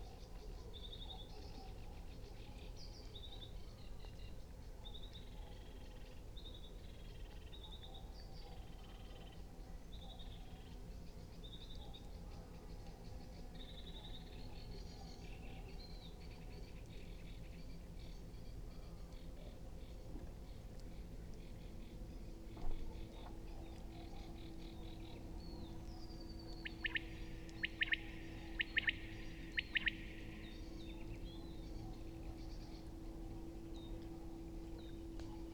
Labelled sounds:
Common Quail (Coturnix coturnix)
- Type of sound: song